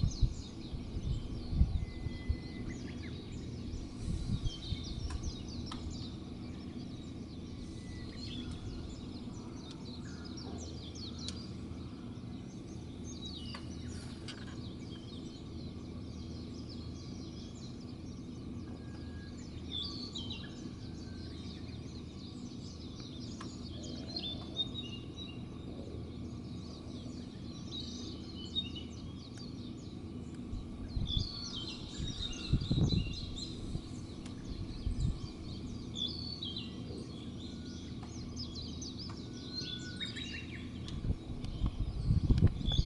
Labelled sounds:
Narcissus Flycatcher (Ficedula narcissina)